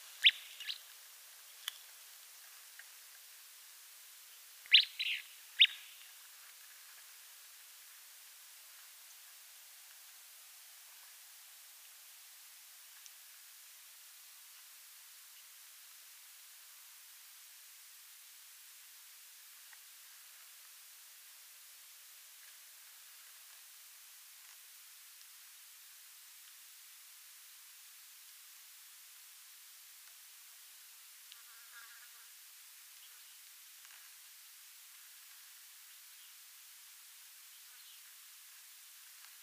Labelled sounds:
Willow Flycatcher (Empidonax traillii)